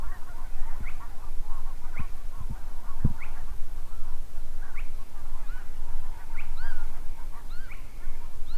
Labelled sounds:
Spotted Crake (Porzana porzana)
- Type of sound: song
- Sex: male
- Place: Enköping Municipality, Uppsala län, Sweden
- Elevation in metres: 0
- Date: 2021-04-25 22:00